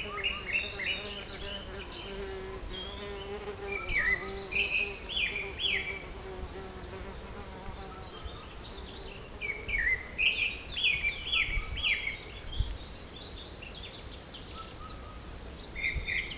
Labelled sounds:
Grey-backed Thrush (Turdus hortulorum)
- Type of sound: song